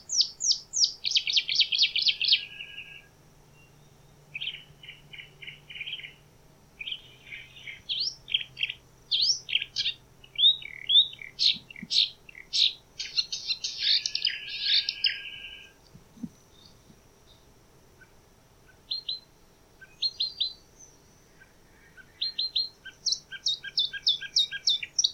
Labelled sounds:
Marsh Warbler (Acrocephalus palustris)
- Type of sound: song